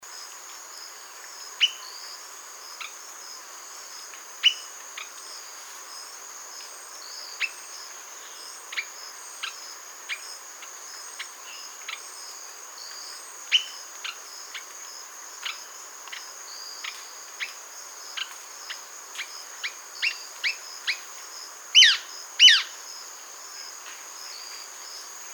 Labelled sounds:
Ochre-bellied Flycatcher (Mionectes oleagineus)
- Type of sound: call, song
- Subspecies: oleagineus
- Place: Serra dos Carajás. Rio Itacaiúnas, Brazil
- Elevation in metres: 170
- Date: 2005-10-28 15:23